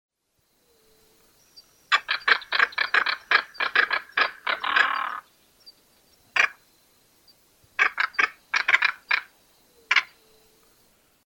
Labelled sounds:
Crested Caracara (Caracara plancus)
- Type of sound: call, 'caracara' calls
- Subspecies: plancus
- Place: Estancia El Potrero (alrededores Puerto Unzue), Gualeguaychú, Entre Ríos, Argentina
- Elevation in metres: 49